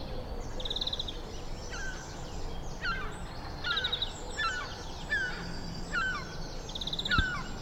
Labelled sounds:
European Greenfinch (Chloris chloris)
- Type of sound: call
- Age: adult
- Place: Palmarsh (near Hythe), Kent, England, United Kingdom
- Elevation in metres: 0
- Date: 2023-04-28 08:00